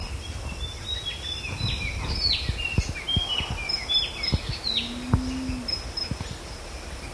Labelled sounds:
Rufous-sided Gerygone (Gerygone dorsalis)
- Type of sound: Song
- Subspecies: kuehni
- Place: Wulur, Damar Island, Southwest Maluku, Indonesia
- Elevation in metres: 300
- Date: 2001-08-18 09:00